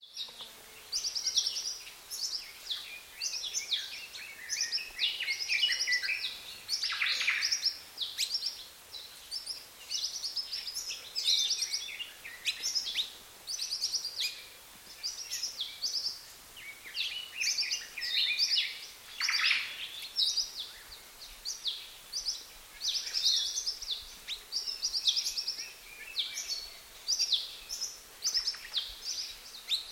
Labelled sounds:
Hawaii Creeper (Loxops mana)
- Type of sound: begging call, call
- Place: Kulani, Mauna Loa Boy's School Unit, Hawaii County, Hawaii, United States
- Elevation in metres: 1800
- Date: 2013-09-01 17:01